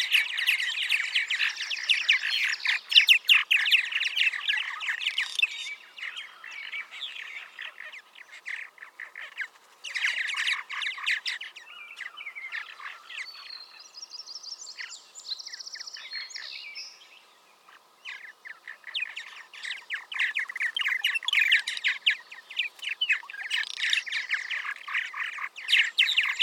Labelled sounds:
Purple Martin (Progne subis)